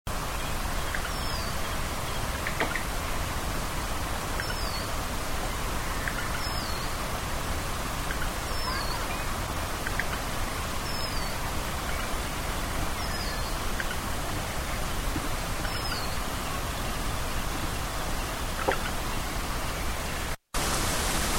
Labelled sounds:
Band-winged Nightjar (Systellura longirostris)
- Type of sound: song
- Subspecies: ruficervix
- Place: La Libertad, Cañar, Ecuador
- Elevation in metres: 3000
- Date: 2002-08-19 18:50